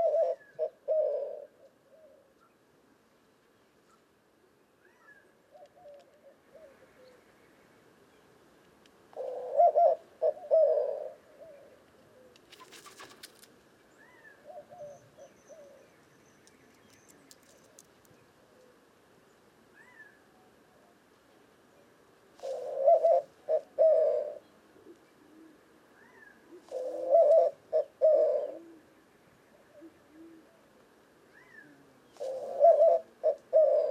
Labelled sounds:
White-winged Dove (Zenaida asiatica)